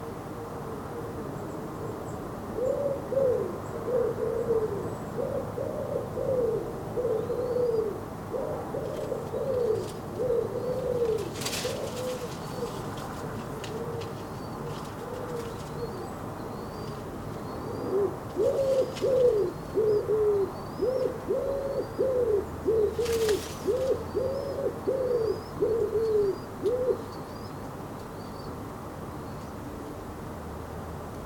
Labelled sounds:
Common Wood Pigeon (Columba palumbus)
- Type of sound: begging call, call, song
- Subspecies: palumbus
- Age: adult, nestling
- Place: Great Britain (near Shirley), West Midlands, England, United Kingdom
- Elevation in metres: 130
- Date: 2021-08-15 06:00
- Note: No modifications made to this recording of a nestling Common Wood Pigeon concealed in a nest 3 meters up in a Cherry Laurel bush in a suburban garden. Together with one of the adult birds in song and wingbeats as one of the adults flies to the nest